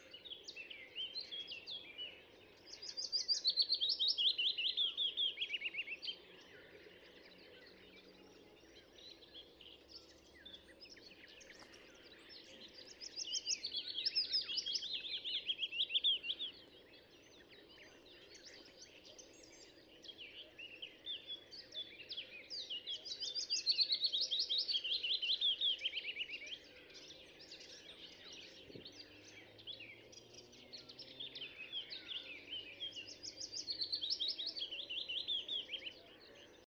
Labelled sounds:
Willow Warbler (Phylloscopus trochilus)
- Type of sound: song